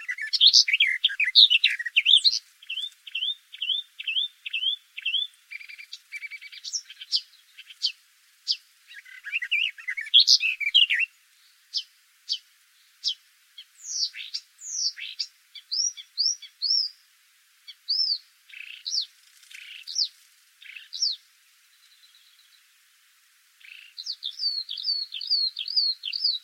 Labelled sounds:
Marsh Warbler (Acrocephalus palustris)
- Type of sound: song